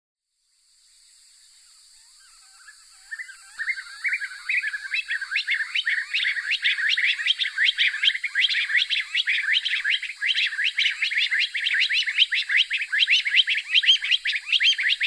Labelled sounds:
Stone Partridge (Ptilopachus petrosus)
- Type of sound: song
- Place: Mole National Park, Ghana
- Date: 2022-03-17 18:30